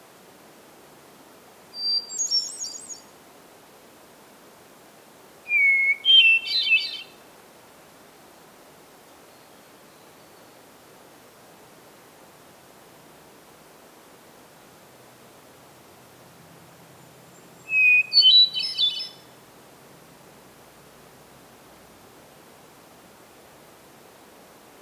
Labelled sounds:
Hermit Thrush (Catharus guttatus)
- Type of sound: song